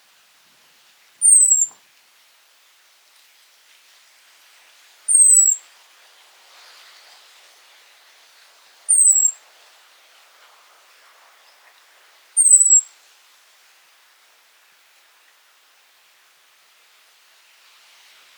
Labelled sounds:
European Robin (Erithacus rubecula)
- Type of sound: call, sharp call
- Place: Valleraugue, Gard, Occitanie, France
- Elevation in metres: 1400
- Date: 2017-07-14 10:00